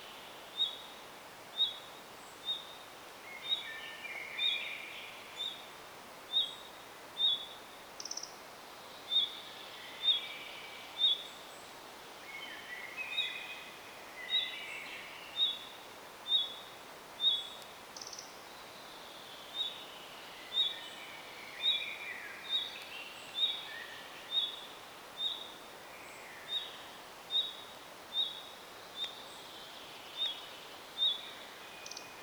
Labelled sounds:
Red-breasted Flycatcher (Ficedula parva)